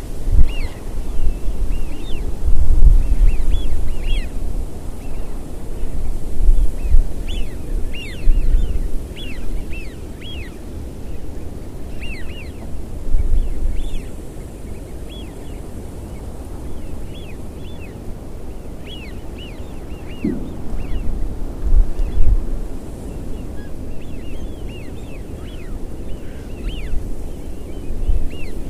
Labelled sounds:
Eurasian Wigeon (Mareca penelope)
- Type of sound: call